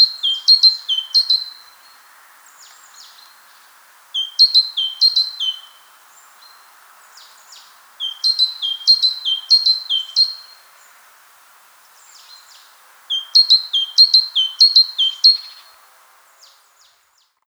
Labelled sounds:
Great Tit (Parus major)
- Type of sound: song